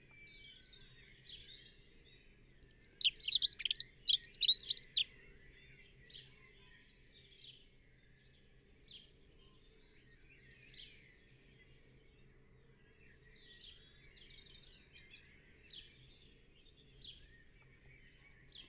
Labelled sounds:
Dunnock (Prunella modularis)
- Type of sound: song
- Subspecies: modularis
- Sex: male
- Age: adult
- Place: Ryedale District, (near Helperthorpe), North Yorkshire, England, United Kingdom
- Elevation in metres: 80
- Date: 2020-04-16 05:22
- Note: Dunnock song ... dpa 4060s in parabolic to MixPre3 ... not filtered ... background noise